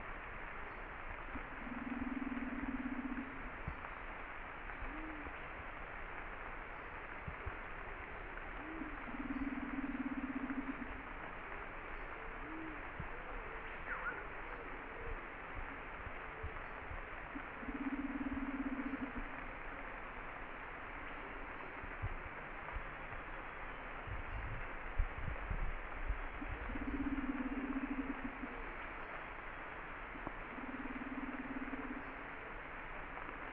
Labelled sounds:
Timor Imperial Pigeon (Ducula cineracea)
- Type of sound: call
- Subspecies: schistacea
- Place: Wetar Island, Indonesia
- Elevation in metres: 190
- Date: 2013-12-07 13:09
- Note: Lowpass filter (with 'cutoff frequency' at 2500 Hz and 'rolloff' at 48 dB) to emphasize the very low pitch during rain